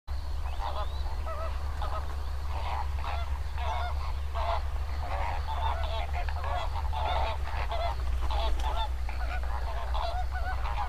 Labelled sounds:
Greater Flamingo (Phoenicopterus roseus)
- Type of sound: call, flight call
- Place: doñana visitable, sevilla, andalucía, Spain
- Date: 2017-04-07
- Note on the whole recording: gran bandada espantada por un ave rapaz indeterminada. Grabado en una charca de aguas abiertas rodeada de matorral de almajo